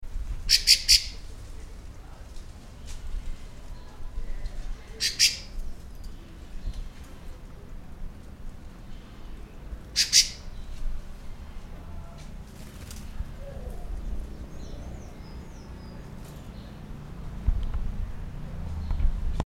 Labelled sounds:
Pale-breasted Thrush (Turdus leucomelas)
- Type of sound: alarm call
- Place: Iporá, State of Goiás, Brazil
- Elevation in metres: 650
- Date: 2011-08-06 17:20